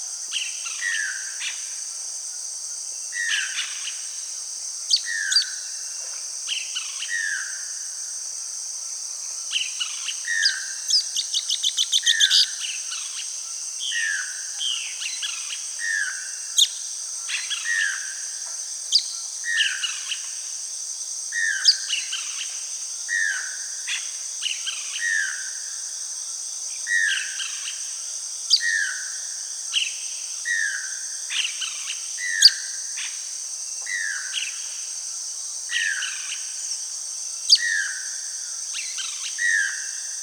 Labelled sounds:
Social Flycatcher (Myiozetetes similis)
- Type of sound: call